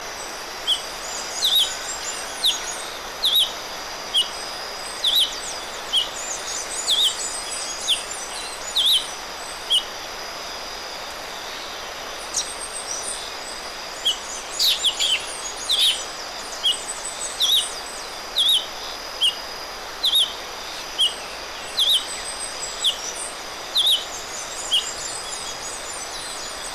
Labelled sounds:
Crimson-backed Tanager (Ramphocelus dimidiatus)